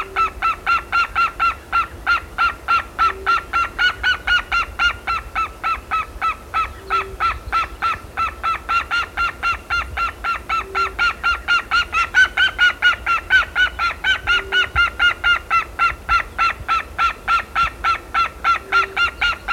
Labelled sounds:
Bearded Guan (Penelope barbata)
- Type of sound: call